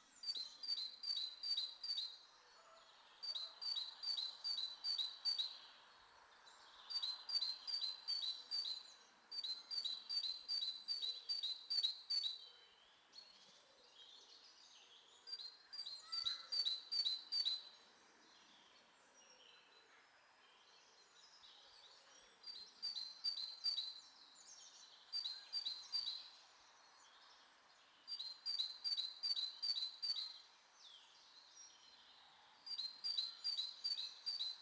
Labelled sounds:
Great Tit (Parus major)
- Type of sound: song